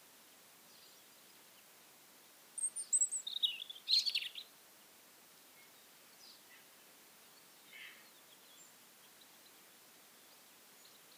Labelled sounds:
European Robin (Erithacus rubecula)